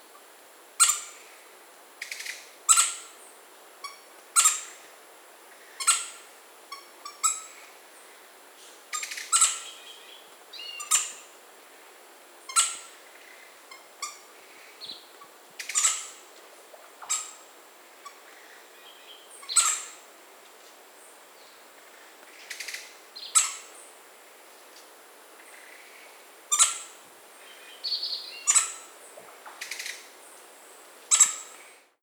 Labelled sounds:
Crimson-crested Woodpecker (Campephilus melanoleucos)
- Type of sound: call
- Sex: female
- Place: Reserva Natural La Isla Escondida, Orito, Putumayo, Colombia
- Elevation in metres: 850
- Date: 2019-01-01 11:00